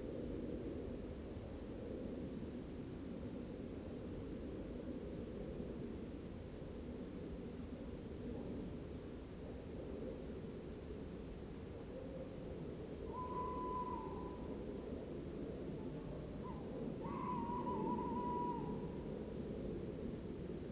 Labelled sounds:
Tawny Owl (Strix aluco)